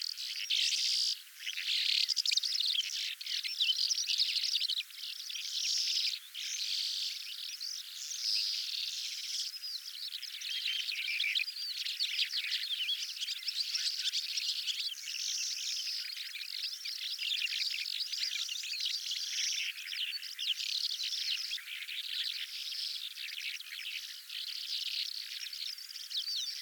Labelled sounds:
Calandra Lark (Melanocorypha calandra)